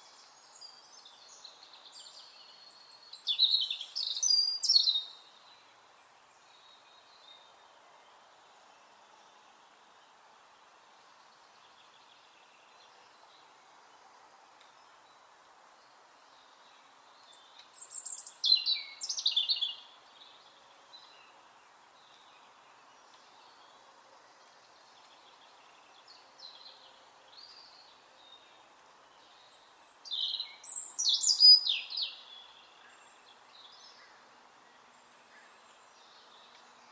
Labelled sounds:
European Robin (Erithacus rubecula)
- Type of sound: song